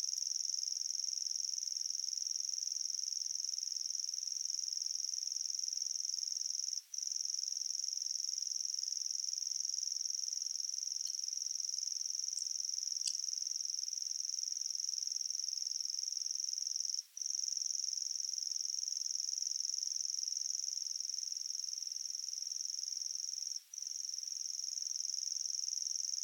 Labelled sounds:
Common Grasshopper Warbler (Locustella naevia)
- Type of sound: song